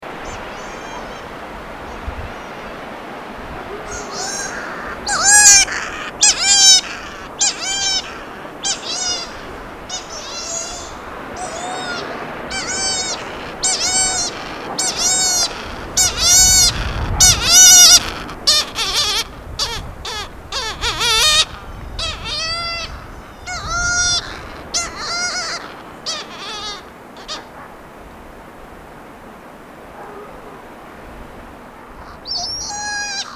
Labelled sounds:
Pink-footed Shearwater (Ardenna creatopus)
- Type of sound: call
- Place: Juan Fernández, Valparaiso, Región de Valparaíso, Chile
- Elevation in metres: 460
- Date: 2016-11-20 21:30